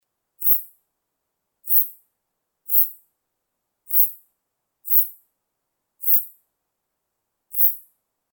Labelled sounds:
Mount Ida Marbled Bush-cricket (Eupholidoptera astyla)
- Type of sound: song
- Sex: male
- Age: adult
- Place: Crete, Crete, Crete Region, Greece
- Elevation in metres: 750
- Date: 2017-06-23 22:00